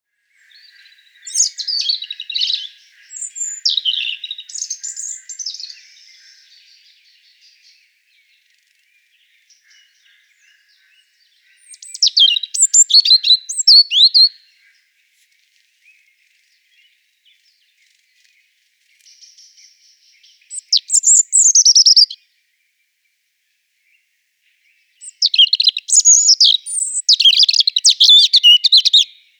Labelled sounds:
European Robin (Erithacus rubecula)
- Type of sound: song
- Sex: male
- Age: adult
- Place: Katowice Voivodeship (near Katowice), Katowice, Województwo Śląskie, Poland
- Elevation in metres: 260
- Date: 2023-12-20 18:00